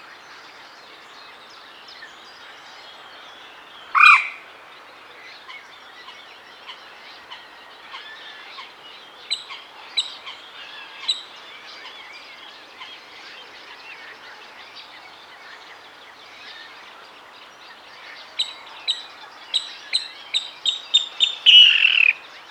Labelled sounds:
Water Rail (Rallus aquaticus)
- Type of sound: song